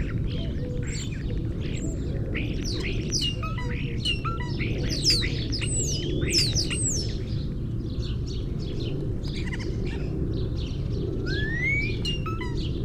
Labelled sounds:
Common Starling (Sturnus vulgaris)